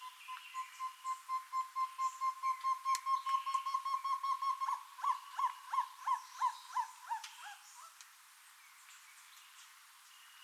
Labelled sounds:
Short-tailed Antthrush (Chamaeza campanisona)
- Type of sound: song